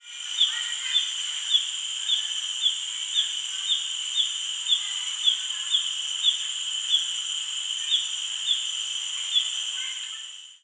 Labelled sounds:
Green-backed Flycatcher (Ficedula elisae)
- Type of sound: call
- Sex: female
- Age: adult
- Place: Bukit Timah Nature Reserve, Singapore
- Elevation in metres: 70
- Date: 2020-12-31 11:30